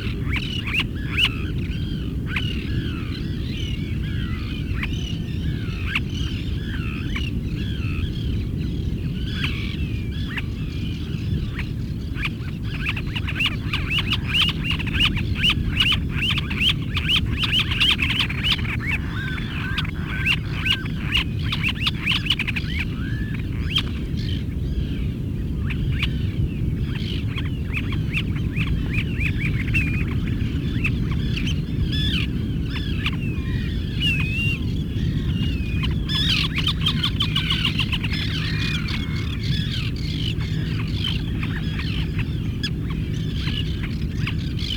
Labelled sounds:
Semipalmated Plover (Charadrius semipalmatus)
- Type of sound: call